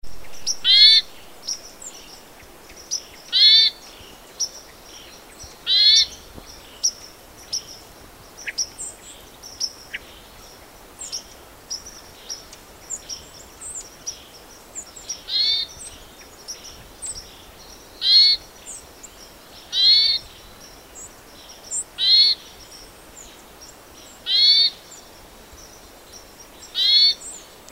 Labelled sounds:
Hermit Thrush (Catharus guttatus)
- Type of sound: call
- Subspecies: faxoni
- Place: Kyker Bottoms Wildlife Refuge, Maryville, Tennessee, United States
- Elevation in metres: 150
- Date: 2010-10-31
- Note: one of two birds making this call from thick brush